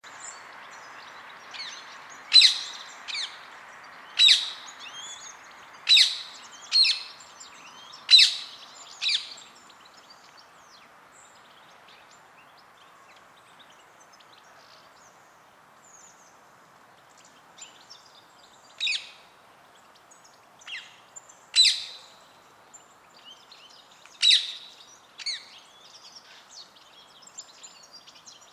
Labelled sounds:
Rose-ringed Parakeet (Psittacula krameri)
- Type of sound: call
- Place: D, NW, LEV, Opladen. Imbacher Weg, Garten und Gartenbrachen, Germany
- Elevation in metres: 80
- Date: 2021-12-17 12:37
- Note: Three birds communicating